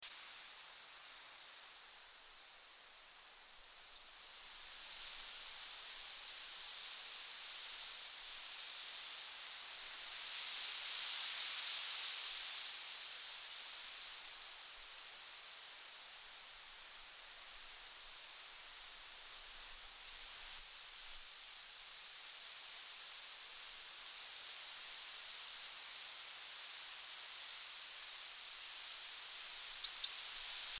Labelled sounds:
Coal Tit (Periparus ater)
- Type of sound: call
- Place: El Barco de Ávila - Piedrahíta (Alto Tormes y Valle del Corneja) (near Hoyos del Espino), Ávila, Castilla y León, Spain
- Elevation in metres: 1400
- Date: 2017-04-30 15:00